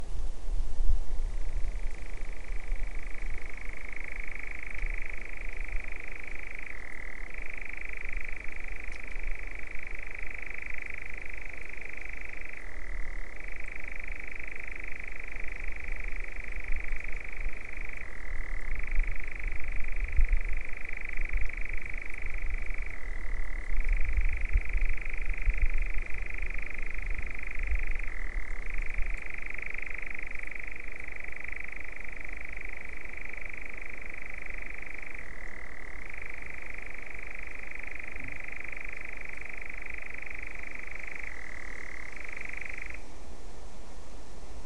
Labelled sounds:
European Nightjar (Caprimulgus europaeus)
- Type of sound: song
- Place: Bishops Wood, near Chipnall, Shropshire/Staffordshire, England, United Kingdom
- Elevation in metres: 140
- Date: 2020-05-29 22:00